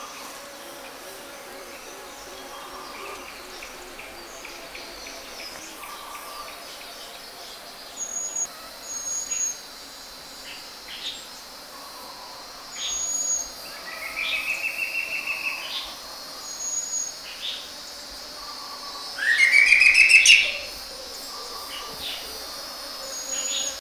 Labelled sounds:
Red-capped Coua (Coua ruficeps)
- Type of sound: call